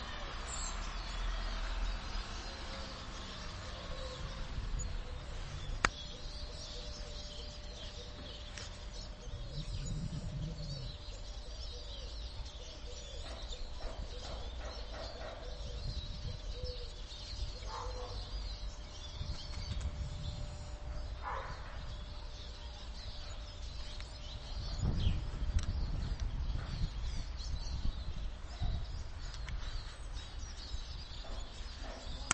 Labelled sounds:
Eurasian Siskin (Spinus spinus)
- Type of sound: call, flight call, song
- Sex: female, male
- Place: Gmina Kęty (near Kęty), Powiat oświęcimski, Małopolskie, Poland
- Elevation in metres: 280
- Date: 2021-03-19 13:38
- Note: very big group of migrating siskins which stopped in estate where I live